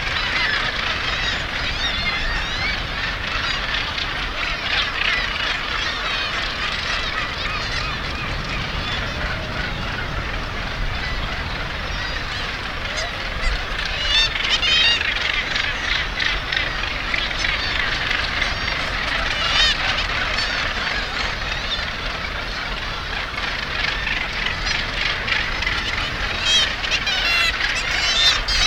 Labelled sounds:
Northern Gannet (Morus bassanus)